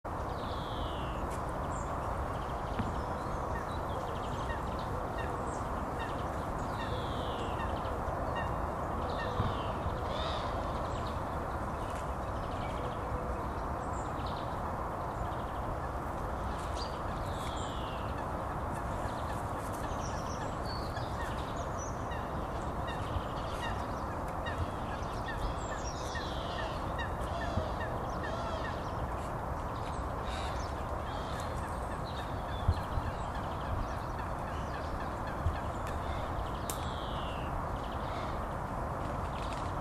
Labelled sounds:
Eurasian Coot (Fulica atra)
- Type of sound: call
- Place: parque del alamillo, sevilla, andalucía, Spain
- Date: 2014-10-25